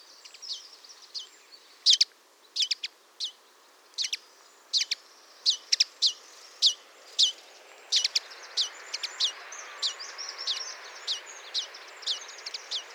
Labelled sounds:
Common Linnet (Linaria cannabina)
- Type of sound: flight call
- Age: adult, juvenile
- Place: Ouessant, Finistère, Bretagne, France
- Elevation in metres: 30
- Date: 2020-08-18 08:00